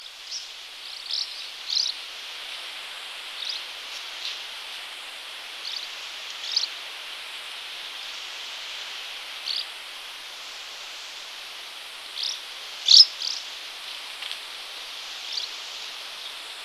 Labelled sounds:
Pale-footed Swallow (Orochelidon flavipes)
- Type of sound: call
- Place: Dinira National Park, Lara, Venezuela
- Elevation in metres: 2400
- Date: 1997-12-27 10:00
- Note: ID certainty 100%. (Archiv. tape 62 side A track 26 seq. A)